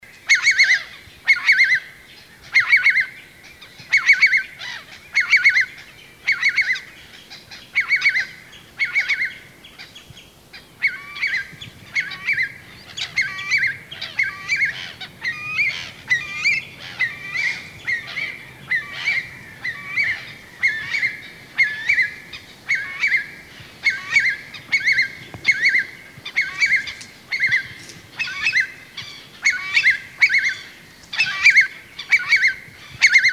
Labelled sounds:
Eurasian Curlew (Numenius arquata)
- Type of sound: alarm call
- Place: Akio, Finland
- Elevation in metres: 2
- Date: 1982-06-29
- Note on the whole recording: Ref. tape B 658-678